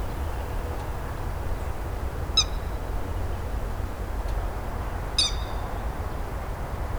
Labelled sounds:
Grey-headed Lapwing (Vanellus cinereus)
- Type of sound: flight call
- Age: adult
- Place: zhejiang, China
- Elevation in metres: 4
- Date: 2024-03-03 13:00
- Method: in the hand